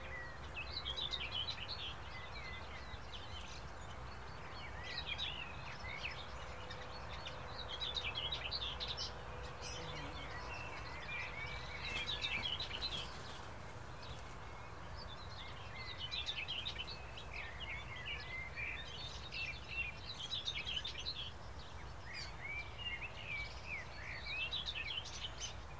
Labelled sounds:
Common Whitethroat (Curruca communis)
- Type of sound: song
- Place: Arrondissement de Clermont (near Airion), Oise, Hauts-de-France, France
- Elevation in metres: 80
- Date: 2021-06-28 19:15
- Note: Hello ! I would like to know what bird species are singing on the recording especially the warbler. I don't know if it is a garden warbler or a common whitethroat. But il could also be another warbler like the less whitethroat. If someone could enlight me, thank you very much Otherwise, I think the other birds singing are a common blackbird, a common linnet and an eurasian skylark